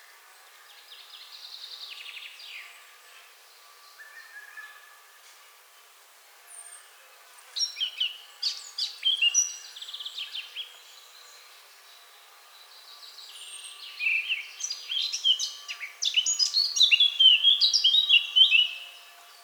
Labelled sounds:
Eurasian Blackcap (Sylvia atricapilla)
- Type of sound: song